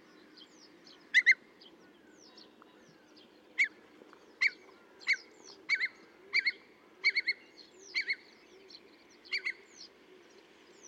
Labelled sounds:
Eurasian Curlew (Numenius arquata)